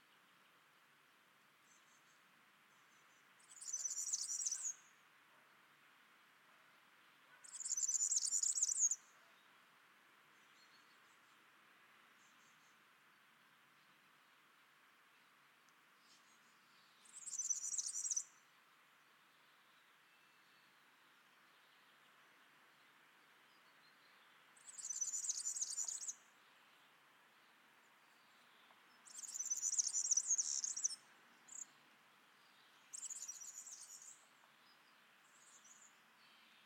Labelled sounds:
European Serin (Serinus serinus)
- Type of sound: song